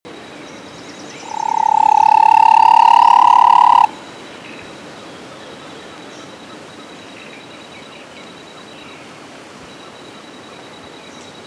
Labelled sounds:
White-breasted Tapaculo (Eleoscytalopus indigoticus)
- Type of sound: song
- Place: Parque Estadual Mata dos Godoy, Londrina, Parana, Brazil
- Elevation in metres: 520
- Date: 2008-07-14 08:20